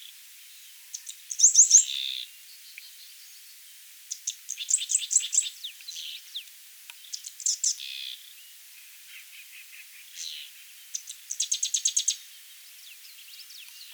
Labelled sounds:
Grass Wren (Cistothorus platensis)
- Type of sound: song
- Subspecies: tinnulus
- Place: Mexico City, Federal District, laguna de San Gregorio Atpulco, Mexico
- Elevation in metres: 2200
- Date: 2020-07-20 07:30
- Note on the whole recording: mic parabólico MA1Len 13 en Tascam DR40X